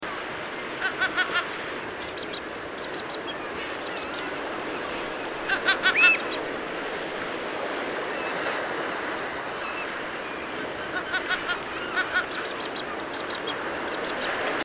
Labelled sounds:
Kelp Goose (Chloephaga hybrida)
- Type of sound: call
- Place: Islotes de Puñihuil, X Region, Chile
- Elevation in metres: 0
- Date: 2010-02-05 10:50
- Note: honking calls from a female bird, and whistled calls from a male. Lots of ocean noise in the background